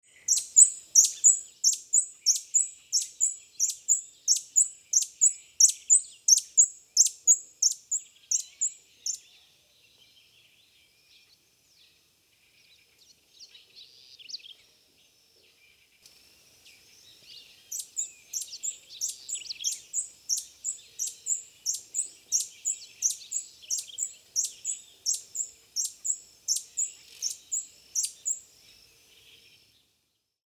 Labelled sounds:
Planalto Hermit (Phaethornis pretrei)
- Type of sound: song
- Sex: male
- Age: adult
- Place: Lençois, BA, Brazil
- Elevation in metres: 550
- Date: 2020-05-15 07:30
- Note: Two takes of the same bird